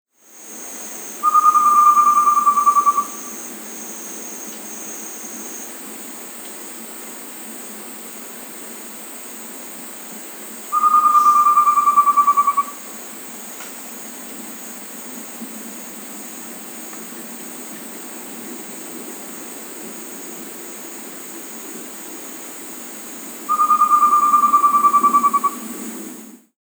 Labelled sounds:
Amazonian Pygmy Owl (Glaucidium hardyi)
- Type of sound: song
- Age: adult
- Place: Wittikamba, Boven Suriname, Sipaliwini, Suriname
- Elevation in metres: 90
- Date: 2020-10-23 03:00